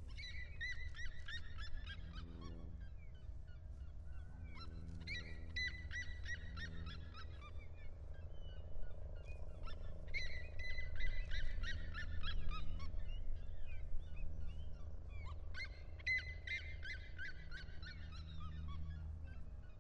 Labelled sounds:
Red-legged Seriema (Cariama cristata)
- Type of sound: call